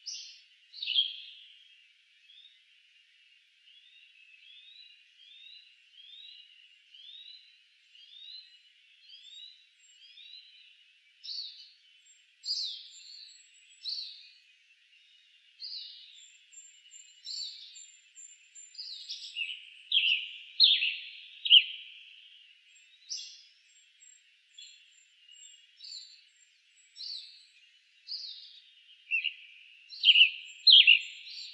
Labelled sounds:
Western Tanager (Piranga ludoviciana)
- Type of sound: song